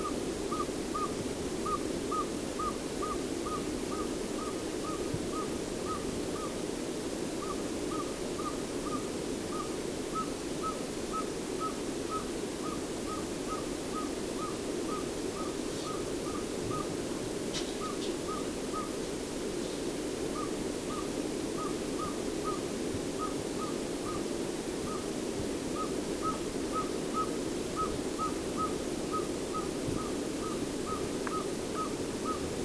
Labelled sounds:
Northern Saw-whet Owl (Aegolius acadicus)
- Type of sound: call